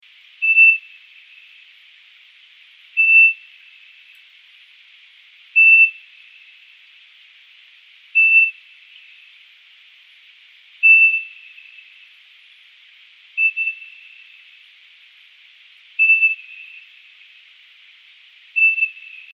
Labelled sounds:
Short-tailed Scimitar Babbler (Napothera danjoui)
- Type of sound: song?
- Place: Bach Ma National Park, Vietnam
- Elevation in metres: 1000
- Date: 2010-03-15